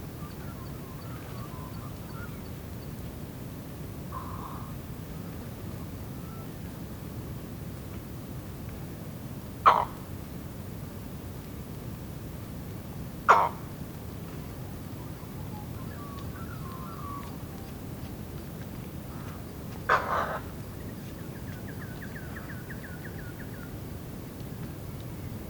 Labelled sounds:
Australian White Ibis (Threskiornis molucca)
- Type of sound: call